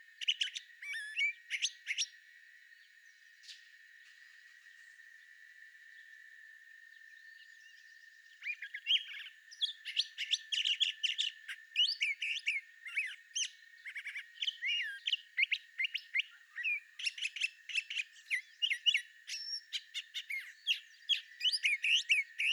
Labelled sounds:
Curve-billed Thrasher (Toxostoma curvirostre)
- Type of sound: song